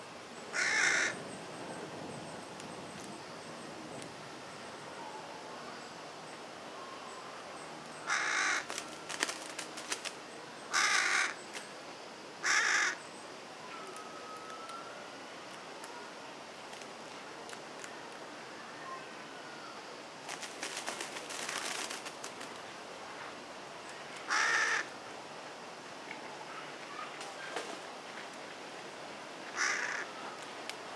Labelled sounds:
Carrion Crow (Corvus corone)
- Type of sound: begging call
- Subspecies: corone
- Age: juvenile
- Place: Garden of the botanical school (near Paris), Arrondissement de Paris, Île-de-France, France
- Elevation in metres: 40
- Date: 2019-07-20 12:00
- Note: ~10-week-old crow, one of Rei and Shun's little troop, begging for food from Shun whilst perched on a branch in a public park. Background noises: Common Wood pigeon wingflaps Distance: >3m Equipment: Tascam DR-100mkIII + Sennheiser ME66/K6 + Rycote Super Softie Edits: -6dB high-pass filter at 400Hz